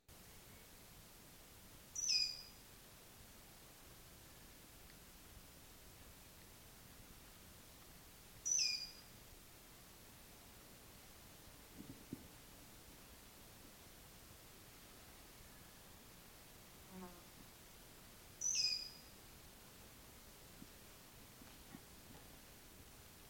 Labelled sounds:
Cundinamarca Antpitta (Grallaria kaestneri)
- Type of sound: call
- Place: Cundinamarca, Guayabetal, Camino San Juanito Monterredondo, Colombia
- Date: 1991-01-12